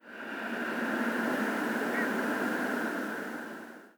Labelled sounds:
Little Bittern (Ixobrychus minutus)
- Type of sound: flight call
- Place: Tychy Hetmańska (near Tychy), Tychy, śląskie, Poland
- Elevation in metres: 260
- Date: 2019-05-20 21:59
- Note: Nocturnal recording in the city, high pass filter 400 Hz, ZOOM H1